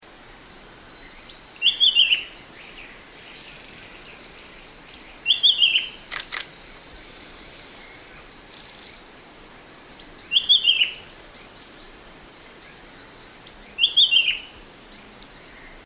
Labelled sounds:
Grey-breasted Wood Wren (Henicorhina leucophrys)
- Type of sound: song
- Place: Sacramento Alto, La Paz, BO, Bolivia
- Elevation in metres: 2500
- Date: 2019-10-02 06:45